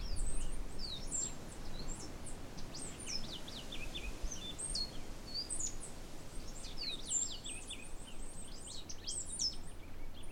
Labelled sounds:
Grey-browed Brushfinch (Arremon assimilis)